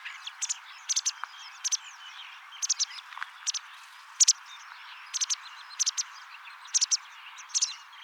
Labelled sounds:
White Wagtail (Motacilla alba)
- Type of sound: flight call
- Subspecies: ocularis
- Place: San Tin Fishponds, New Territories, Hong Kong, China
- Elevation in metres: 10
- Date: 2021-01-19 08:30